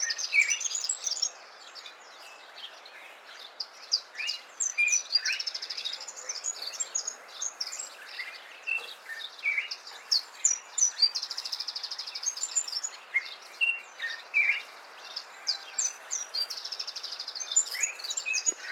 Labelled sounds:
Purple-banded Sunbird (Cinnyris bifasciatus)
- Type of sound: song